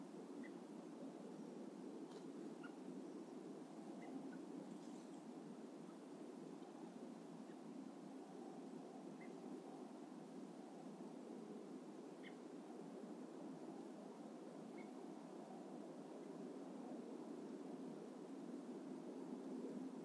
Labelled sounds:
Redwing (Turdus iliacus)
- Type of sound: call
- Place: Bobingen / Schwettinger -in Bayern, Germany
- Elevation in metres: 516
- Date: 2018-11-20